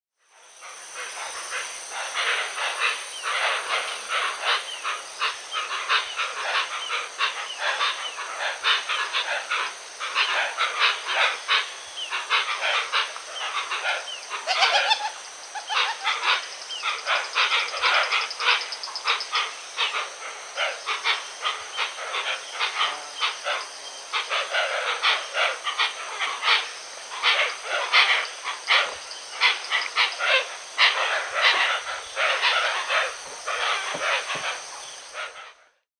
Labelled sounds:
Hoatzin (Opisthocomus hoazin)
- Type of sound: call
- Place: Cumaceba lodge, Loreto, Peru
- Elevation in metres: 100
- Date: 2010-07-28 17:30